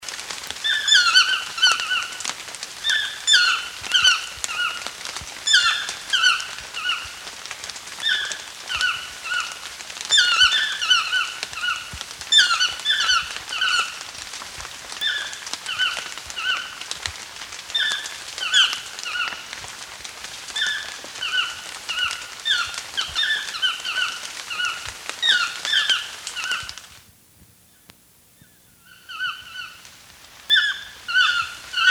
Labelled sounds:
Yellow-throated Toucan (Ramphastos ambiguus)
- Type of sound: duet
- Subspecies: swainsonii
- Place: Pichincha: Río Pitsara and ridge 1 km NE Hda Francisco Rodríguez (=Asociación Calvas), Ecuador
- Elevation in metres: 750
- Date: 1994-11-20 8:30